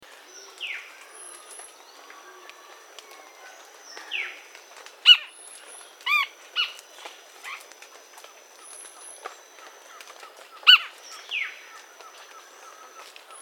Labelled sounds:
Plain-crowned Spinetail (Synallaxis gujanensis)
- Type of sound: song
- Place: Rio Caura south of Maripa, Bolivar, Venezuela
- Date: 2007-01-06 08:30